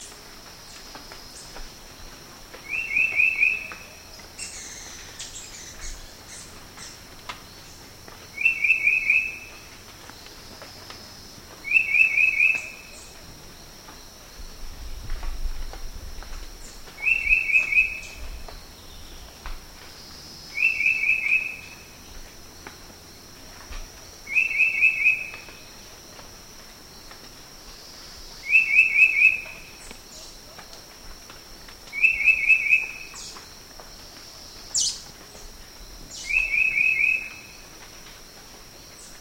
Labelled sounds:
Yellow-browed Shrike-Vireo (Vireolanius eximius)
- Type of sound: song
- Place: Otanche, Boyacá, Otanche, La Ye, Serranía de las Quinchas, Colombia
- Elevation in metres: 1450
- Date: 2006-01-07 11:47
- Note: El mismo que XC12743